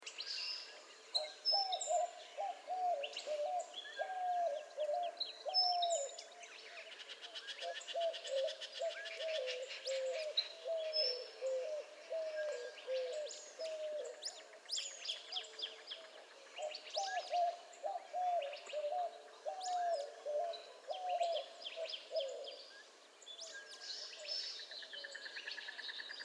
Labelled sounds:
White-winged Dove (Zenaida asiatica)
- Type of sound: song
- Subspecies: mearnsi
- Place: Arroyo Mentidero y Rio Cuchujaqui, Sonora, Mexico
- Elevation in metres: 200
- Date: 2019-07-28 06:42